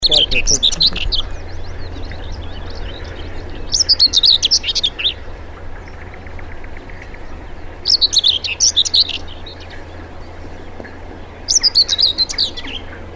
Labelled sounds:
Common Whitethroat (Curruca communis)
- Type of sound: song
- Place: Tähtvere Parish, Tartu maakond, Estonia
- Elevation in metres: 30
- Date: 2017-05-07 08:00